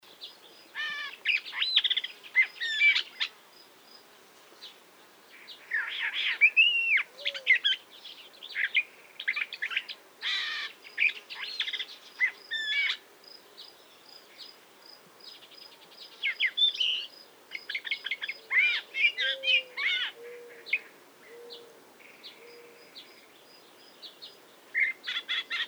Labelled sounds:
Crissal Thrasher (Toxostoma crissale)
- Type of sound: song
- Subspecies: crissale
- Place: San Bernardino National Wildlife Refuge, Cochise County, Arizona, United States
- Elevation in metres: 1100
- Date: 2013-07-26 12:01